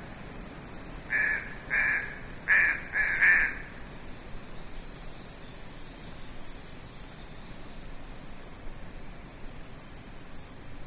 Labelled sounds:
Slender-billed Crow (Corvus enca)
- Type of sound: call